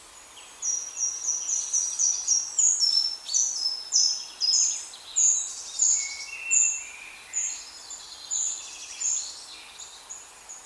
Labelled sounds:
Short-toed Treecreeper (Certhia brachydactyla)
- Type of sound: song
- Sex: male
- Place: Pinhal da Gelfa (near Vila Praia de Âncora), Caminha, Viana do Castelo, Portugal
- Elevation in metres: 10
- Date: 2021-07-03 11:38